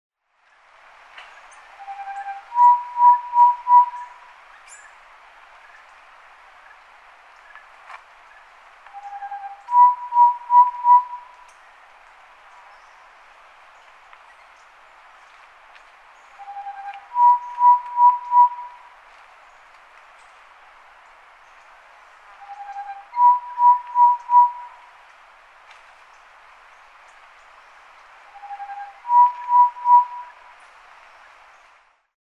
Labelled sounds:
Rufous-and-white Wren (Thryophilus rufalbus)
- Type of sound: song
- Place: Cerro de Paja, Carabobo, Venezuela
- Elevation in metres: 1200
- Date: 2002-08-09 09:00
- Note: ID certainty 100%. (Archiv. tape 160 side A track 10 seq. B)